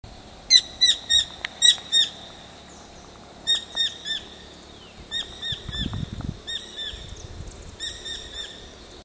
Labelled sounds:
Collared Kingfisher (Todiramphus chloris)
- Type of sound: song
- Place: Kaligua, Kabupaten Brebes, Jawa Tengah, Indonesia
- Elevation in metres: 1500
- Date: 2016-09-16 10:15